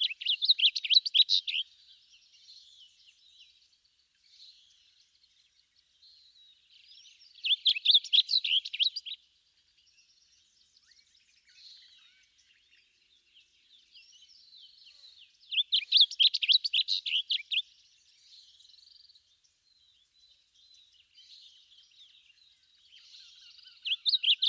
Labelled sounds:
Blue Grosbeak (Passerina caerulea)
- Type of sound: song